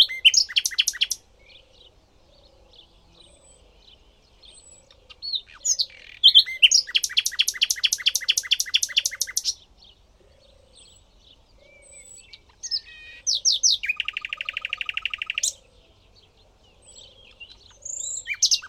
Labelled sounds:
Common Nightingale (Luscinia megarhynchos)
- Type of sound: song